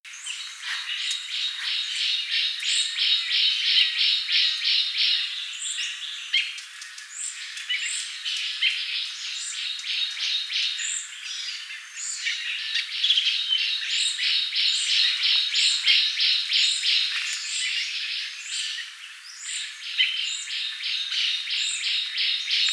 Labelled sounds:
Evergreen Forest Warbler (Bradypterus lopezi)
- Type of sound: song
- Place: Vikongwa camp and general area, Ndundulu, Udzungwa Mts, Tanzania
- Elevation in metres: 1400
- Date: 2018-11-04 15:25